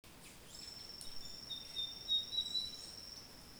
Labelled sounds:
Grey-and-gold Warbler (Myiothlypis fraseri)
- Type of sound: song
- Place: Loja, Ecuador
- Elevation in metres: 480
- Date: 2014-04-17 06:30